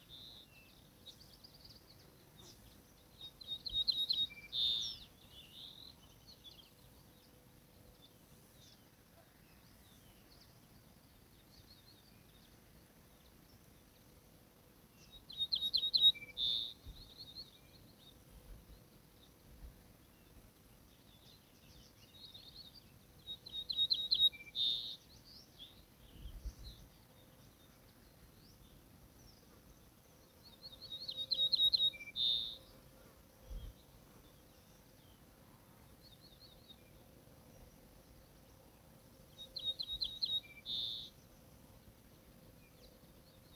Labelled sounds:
Ortolan Bunting (Emberiza hortulana)
- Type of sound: song